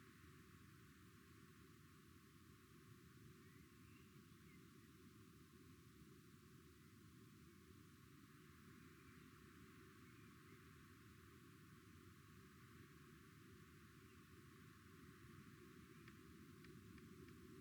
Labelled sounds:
Common Blackbird (Turdus merula)
- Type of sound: dawn song